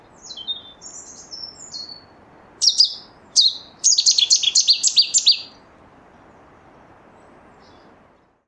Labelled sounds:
Cetti's Warbler (Cettia cetti)
- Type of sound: song
- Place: Estuário do Âncora, Caminha, Viana do Castelo, Portugal
- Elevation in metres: 0
- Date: 2024-04-06 12:37